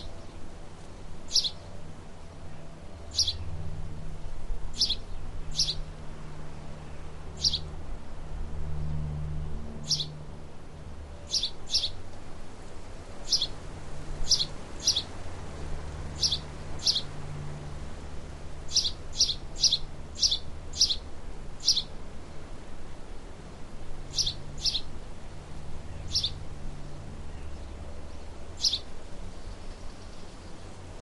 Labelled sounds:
House Sparrow (Passer domesticus)
- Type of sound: song?